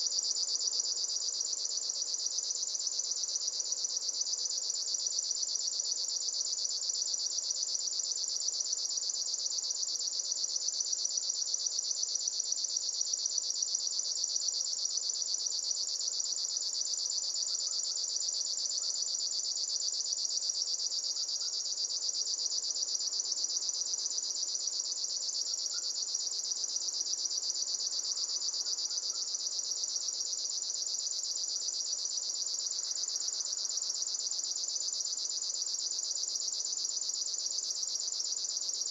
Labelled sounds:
River Warbler (Locustella fluviatilis)
- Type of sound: song